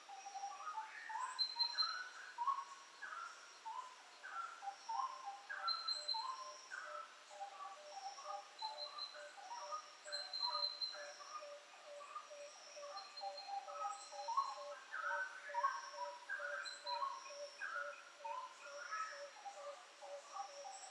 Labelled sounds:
Tawny-bellied Screech Owl (Megascops watsonii)
- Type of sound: song